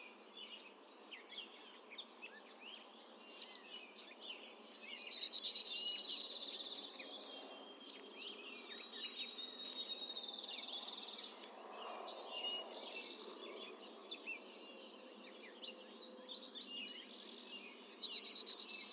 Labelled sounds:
Prairie Warbler (Setophaga discolor)
- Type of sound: song